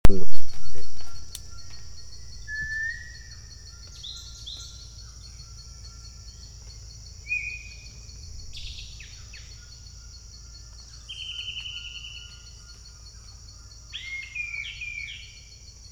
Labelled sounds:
Lawrence's Thrush (Turdus lawrencii)
- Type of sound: song
- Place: CICRA, PE, Peru
- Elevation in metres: 350
- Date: 2007-10-10 06:25
- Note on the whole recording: track T1412. Habitat: Aguajal (Mauritia palm swamp). Weather: Hot, humid. Perch height: 20m. Distance to observer: 10m. Id-ed by: Voice. Sex of main vocalizer: M. Number vocalizing: 1